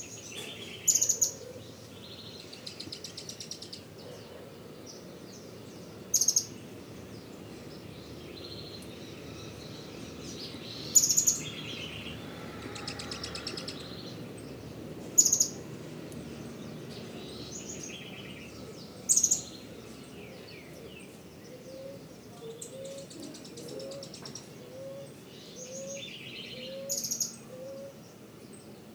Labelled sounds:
White-crested Tyrannulet (Serpophaga subcristata)